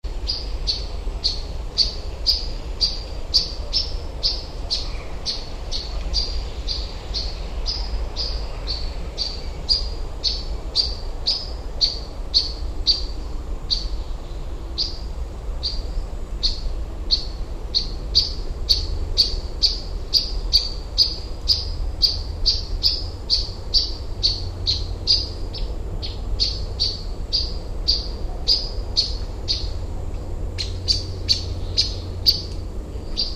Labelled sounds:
European Pied Flycatcher (Ficedula hypoleuca)
- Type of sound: call
- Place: Corte Franca, Provincia di Brescia, Lombardia, Italy
- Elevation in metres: 190
- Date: 2015-09-02 10:30